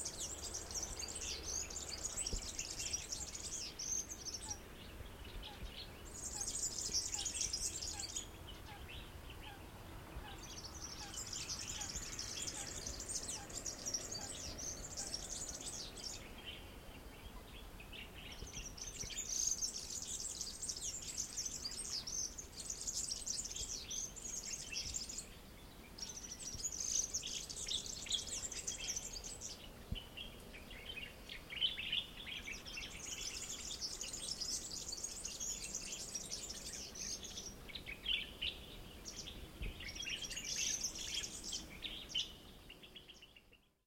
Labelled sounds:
European Serin (Serinus serinus)
- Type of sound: song